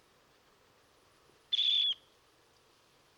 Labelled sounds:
Dunlin (Calidris alpina)
- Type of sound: nocturnal flight call
- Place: Helgoland, Germany
- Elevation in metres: 10
- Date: 2021-09-02 03:00